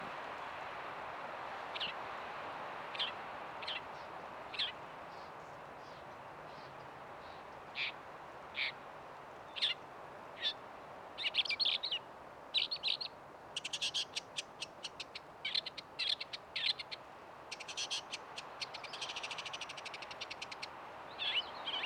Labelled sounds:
Woodchat Shrike (Lanius senator)
- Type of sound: song
- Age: adult
- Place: Fitou, Aude, Occitanie, France
- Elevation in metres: 130
- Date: 2023-05-01 19:00